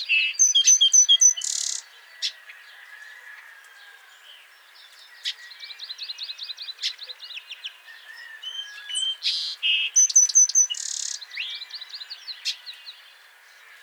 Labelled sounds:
Black-polled Yellowthroat (Geothlypis speciosa)